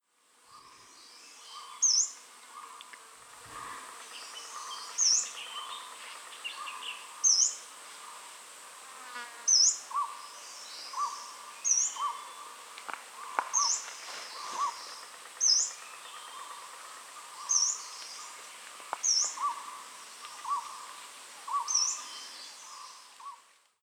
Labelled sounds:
Yellow-browed Warbler (Phylloscopus inornatus)
- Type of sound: call
- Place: Doi Pha Hom Pok National Park (Doi Lang East), Thailand
- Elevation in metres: 1800
- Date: 2019-02-19 09:00